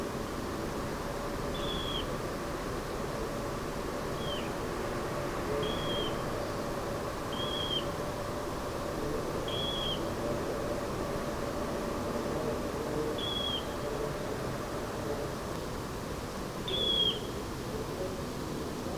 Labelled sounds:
Dunlin (Calidris alpina)
- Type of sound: nocturnal flight call
- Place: Wendlohstraße (near Hamburg), Hamburg, Germany
- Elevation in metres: 10
- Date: 2021-07-22 03:30